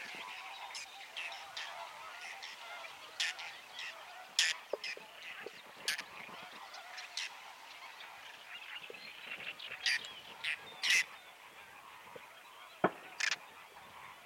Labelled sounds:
Whiskered Tern (Chlidonias hybrida)
- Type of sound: call, flight call
- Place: Marais de Remoules (Camargue), Arles, Bouches-du-Rhone, France
- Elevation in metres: 0
- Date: 2019-04-17 20:00